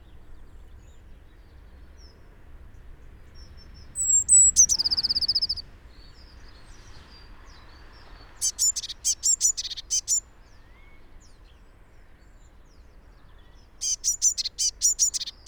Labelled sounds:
Eurasian Blue Tit (Cyanistes caeruleus)